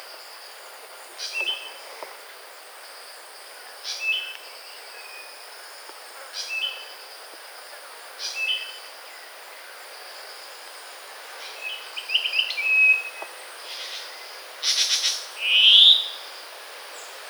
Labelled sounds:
Western Square-tailed Drongo (Dicrurus occidentalis)
- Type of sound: song
- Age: adult
- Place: Jemberem, Bedanda, Tombali, Guinea-Bissau
- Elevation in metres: 30
- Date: 2023-06-07 18:00
- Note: Two types of song motifs, at 1s and at 14.5s. Telophorus sulfureopectus at 12s and 15.5s Editing: High-pass filter